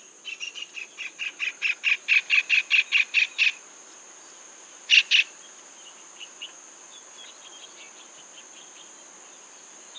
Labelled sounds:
White-throated Kingfisher (Halcyon smyrnensis)
- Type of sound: flight call
- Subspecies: fokiensis
- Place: Mai Po NR, New Territories, Hong Kong, China
- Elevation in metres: 10
- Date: 2021-09-27 07:30
- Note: In flight at wetland nature reserve. 8dB NR, 12dB HP 800kHz